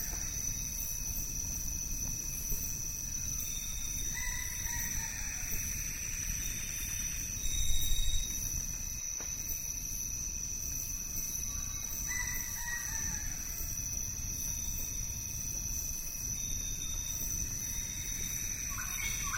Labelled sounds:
Common Paradise Kingfisher (Tanysiptera galatea)
- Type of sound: song